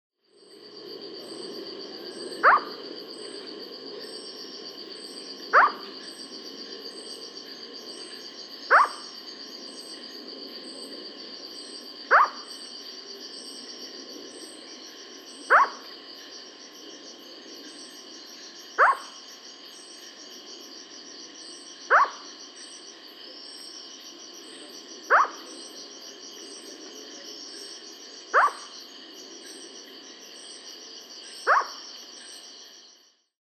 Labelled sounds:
Indian Scops Owl (Otus bakkamoena)
- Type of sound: song